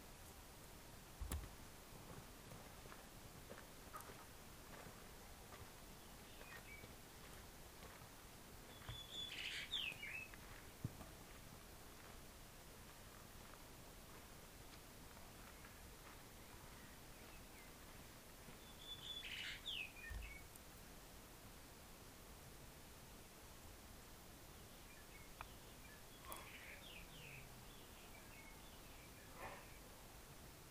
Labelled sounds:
Blue Rock Thrush (Monticola solitarius)
- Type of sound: song